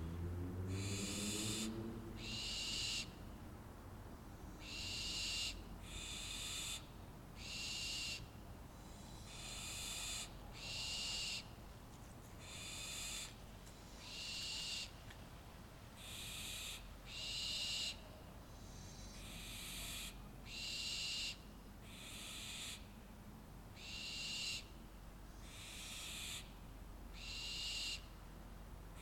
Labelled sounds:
Western Barn Owl (Tyto alba)
- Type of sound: begging call